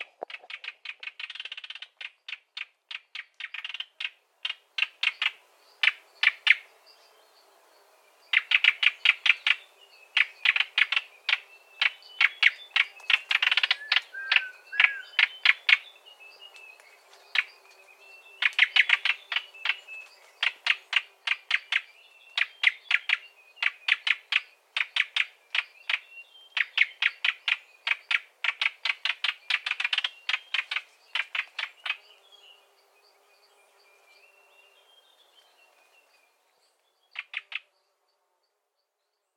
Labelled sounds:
Plain-tailed Wren (Pheugopedius euophrys)
- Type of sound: call